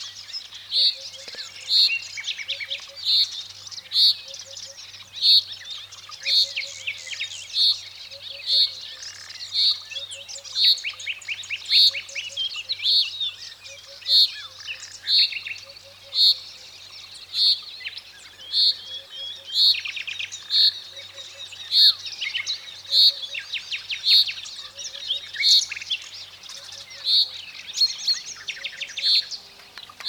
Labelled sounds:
Common Chaffinch (Fringilla coelebs)
- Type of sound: call
- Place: Vistabella, Zaragoza, Aragón, Spain
- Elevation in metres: 750
- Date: 2018-05-20 11:30